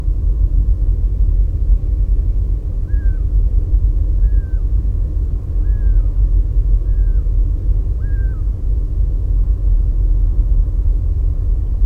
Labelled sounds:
Great Spotted Cuckoo (Clamator glandarius)
- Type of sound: nocturnal flight call
- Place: Devesa de L'Albufera, Valencia, Spain
- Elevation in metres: 0
- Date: 2022-03-05 00:30